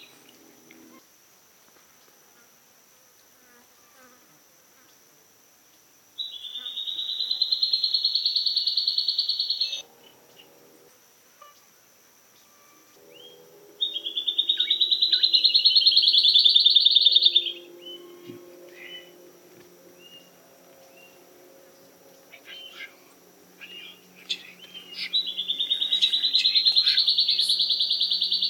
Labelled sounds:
Silvered Antbird (Sclateria naevia)
- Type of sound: song